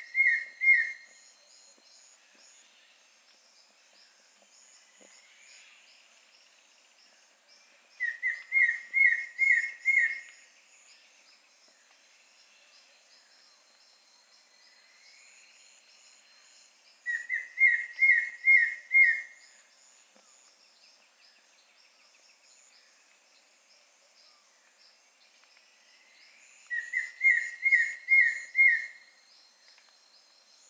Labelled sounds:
White-shouldered Antbird (Percnostola melanoceps)
- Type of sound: song